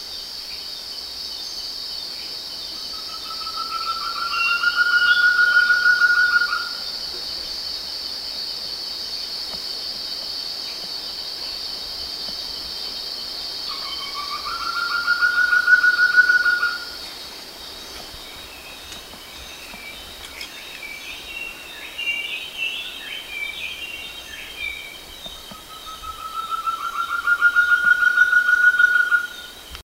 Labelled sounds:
Black-headed Antthrush (Formicarius nigricapillus)
- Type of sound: song